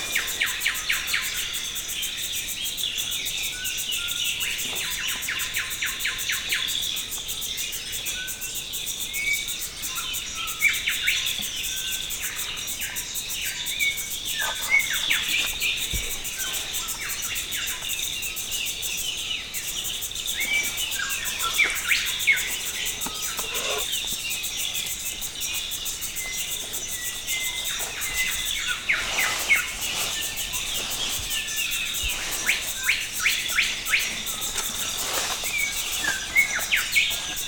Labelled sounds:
Bougainville Whistler (Pachycephala richardsi)
- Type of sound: song